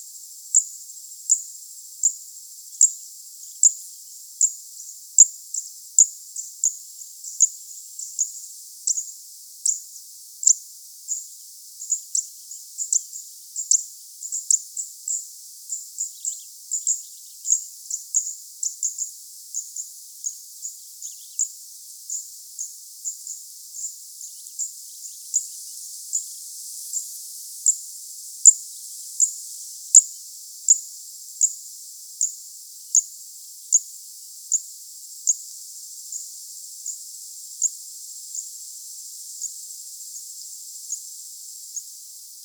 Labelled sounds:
Zitting Cisticola (Cisticola juncidis)
- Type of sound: song